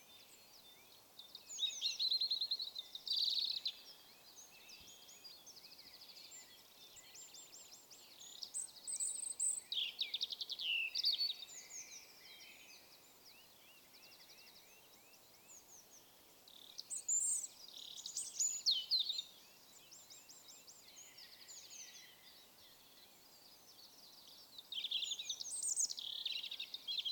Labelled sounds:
European Robin (Erithacus rubecula)
- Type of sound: song